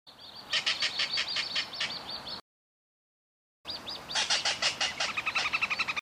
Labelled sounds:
Little Bittern (Ixobrychus minutus)
- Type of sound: call
- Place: parque del alamillo, sevilla, andalucía, Spain
- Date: 2015-09-28
- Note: Dos series de llamadas con un intervalo de varios minutos. La vegetación de este parque se ha basado en árboles y arbustos autóptonos, y además se ha aprovechado el curso del río Guadalquivir, que corre cerca de él, para hacerle dos lagunas. por estos motivos hay mucha diversidad ornitológica en el lugar